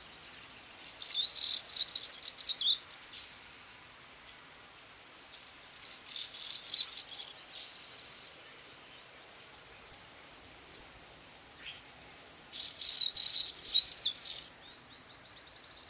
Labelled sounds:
Townsend's Warbler (Setophaga townsendi)